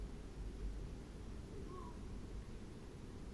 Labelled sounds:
Eurasian Bittern (Botaurus stellaris)
- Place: Region Hannover (near Uetze), Niedersachsen, Germany
- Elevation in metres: 60
- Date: 2021-03-21 23:00